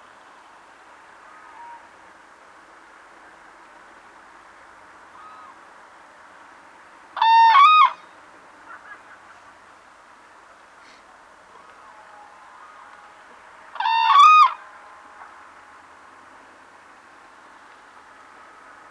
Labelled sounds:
Black-necked Crane (Grus nigricollis)